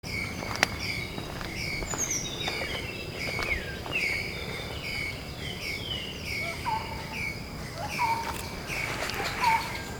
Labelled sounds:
Indochinese Blue Flycatcher (Cyornis sumatrensis)
- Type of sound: song
- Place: Lăk, Đắk Lắk, Vietnam
- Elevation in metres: 500
- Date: 2015-12-27 08:30